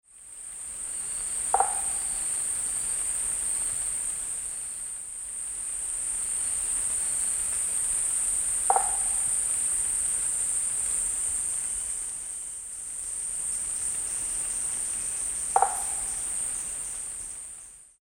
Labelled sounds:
Crimson-bellied Woodpecker (Campephilus haematogaster)
- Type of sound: drum
- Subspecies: splendens
- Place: Esmeraldas: Playa de Oro, village and vicinity, Río Santiago, Ecuador
- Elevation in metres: 60
- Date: 1997-04-19